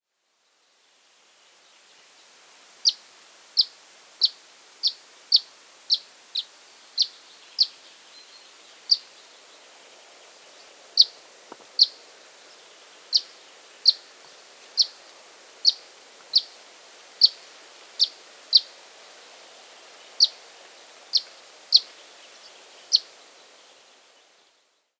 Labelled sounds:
Eastern Bonelli's Warbler (Phylloscopus orientalis)
- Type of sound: call
- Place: Dadia Forest, Greece
- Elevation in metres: 90
- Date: 2017-05-04 13:00